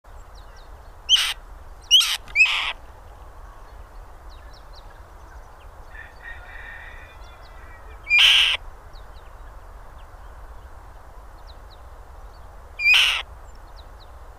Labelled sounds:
Black-winged Kite (Elanus caeruleus)
- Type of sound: call, flight call
- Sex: female, male
- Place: espartinas, sevilla, andalucía, Spain
- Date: 2017-01-13
- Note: Esta pareja de elanio azul ha elegido como lugar de cría una finca de olivar avandonada con una gran población de roedores, la cual está muy cerca del pueblo y es usada por la gente para pasear y sacar sus mascotas. Los audios se obtuvieron colocando pequeñas grabadoras en las atalayas donde la pareja copula y se corteja